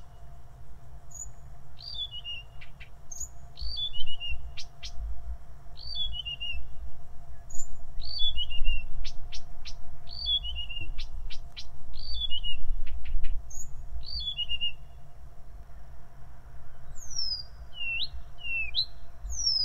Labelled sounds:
Blyth's Reed Warbler (Acrocephalus dumetorum)